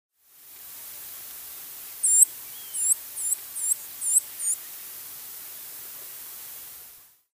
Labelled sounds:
Rufous-crowned Sparrow (Aimophila ruficeps)
- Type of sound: call
- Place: Proctor Valley Rd, San Diego County, California, United States
- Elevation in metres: 170
- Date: 2020-06-30 06:57